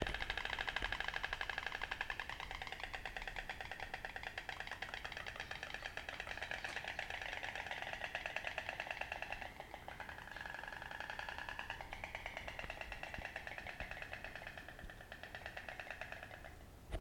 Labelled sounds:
White Stork (Ciconia ciconia)
- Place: La Capelière / Arles, France
- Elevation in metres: 0
- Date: 2023-03-02 11:30